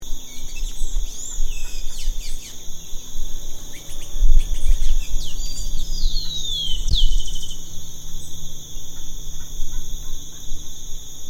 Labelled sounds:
Palm Tanager (Thraupis palmarum)
- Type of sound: song
- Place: Ebéjico, Antioquia, Colombia
- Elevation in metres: 1100
- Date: 2017-06-30 10:00